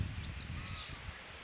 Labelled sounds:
Western Yellow Wagtail (Motacilla flava)
- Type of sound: call
- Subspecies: feldegg
- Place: Jurilovca, Jurilovca, Tulcea, Romania
- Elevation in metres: 0
- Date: 2023-07-04 18:05